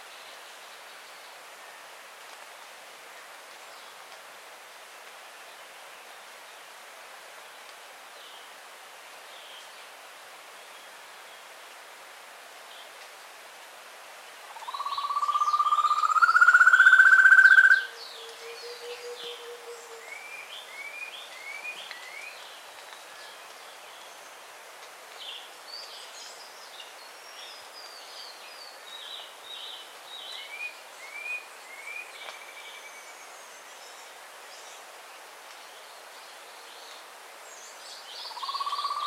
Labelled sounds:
Rufous-tailed Antthrush (Chamaeza ruficauda)
- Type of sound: song